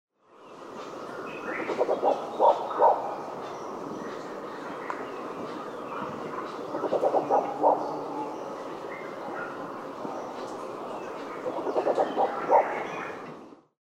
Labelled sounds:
Ross's Turaco (Tauraco rossae)
- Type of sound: song
- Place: Mutinondo Wilderness area, Northern Province, Zambia
- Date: 2016-09-14 06:30